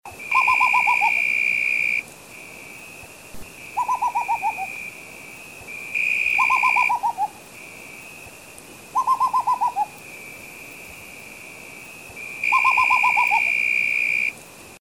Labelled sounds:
White-throated Screech Owl (Megascops albogularis)
- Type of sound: song
- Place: Camp Utter Solitude, Bosque de Proteccion Alto Mayo, San Martin dept., Peru
- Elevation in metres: 2300
- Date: 2002-07-25 19:30
- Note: Response to whistled imitation (which were given during the recording, but I have removed, so spacing of vocalizations presented here not natural) from a bird seen (after the recording ended) as a silhouette (a large Megascops) that flew up to the top of a 4m snag and then departed upon seeing me. Humid temperate forest. After playback of this recording, the bird returned and was seen well, confirming it was M. albogularis